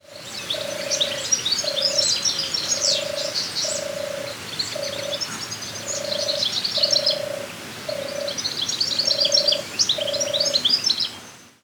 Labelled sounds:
European Turtle Dove (Streptopelia turtur)
- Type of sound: song
- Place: Entroncamento da Ribeira da Assêca e Pego do Inferno, Tavira, Faro, Portugal
- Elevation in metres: 10
- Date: 2020-05-26 09:08